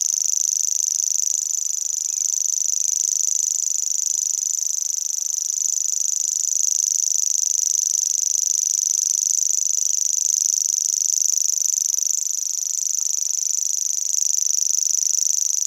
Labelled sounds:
Common Grasshopper Warbler (Locustella naevia)
- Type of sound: song